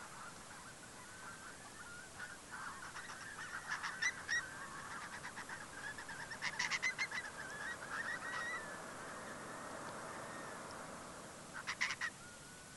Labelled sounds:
Eurasian Whimbrel (Numenius phaeopus)
- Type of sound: chatter